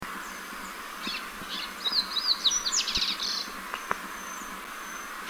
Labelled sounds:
Yellow-bellied Seedeater (Sporophila nigricollis)
- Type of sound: song
- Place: Porto Seguro, Bahia, Brazil
- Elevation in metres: 80
- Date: 2012-10-16 07:00
- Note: FNJV 30033 - Casa da Floresta